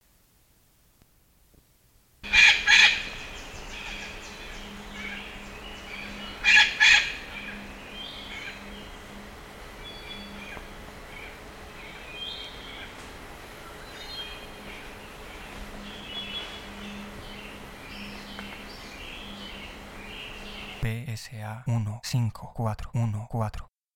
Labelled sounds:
Golden-plumed Parakeet (Leptosittaca branickii)
- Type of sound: call
- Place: Parque Municipal Campoalegre, Campoalegrito, Santa Rosa de Cabal, Risaralda, Colombia
- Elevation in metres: 2380
- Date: 2004-02-28